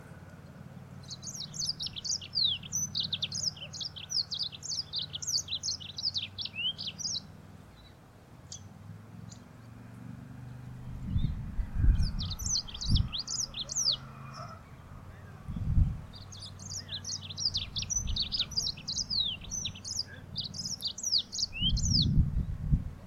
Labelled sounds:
Reichenow's Seedeater (Crithagra reichenowi)
- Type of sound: song
- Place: Lake Elementaita, Kenya
- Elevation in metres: 1800
- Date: 2015-06-26 09:30